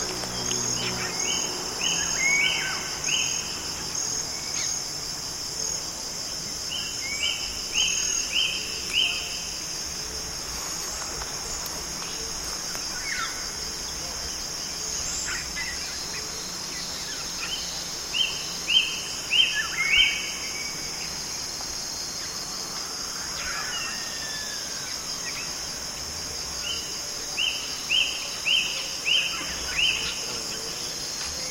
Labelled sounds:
Rusty-breasted Cuckoo (Cacomantis sepulcralis)
- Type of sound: song